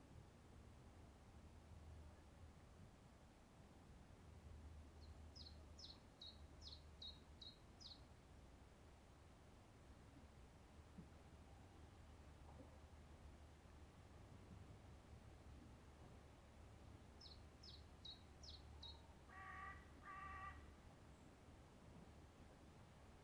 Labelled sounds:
Carrion Crow (Corvus corone)
- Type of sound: call